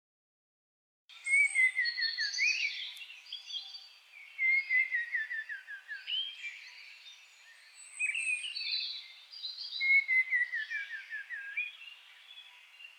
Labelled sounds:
Mistle Thrush (Turdus viscivorus)
- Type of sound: alarm call, flight call, song
- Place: Hagenheimer Wald near Hofstetten, Landsberg /Lech, Oberbayern, Bayern, Germany
- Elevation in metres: 700
- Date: 2011-03-17 06:00